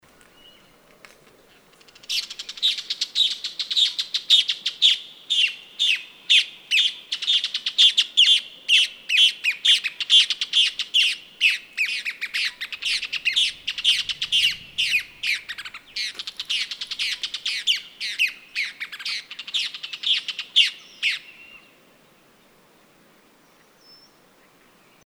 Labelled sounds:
Caatinga Cacholote (Pseudoseisura cristata)
- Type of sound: canto
- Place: Fazenda Logradouro, Quixada-CE, Ceará, Brazil
- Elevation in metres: 190
- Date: 2017-01-27 06:40
- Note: remarks:2 indivíduos adultos (dueto); habitat:Caatinga; recorder:Sony PCM-M10; microphone:Sennheiser ME-066; volume setting:5.; weather:Ensolarado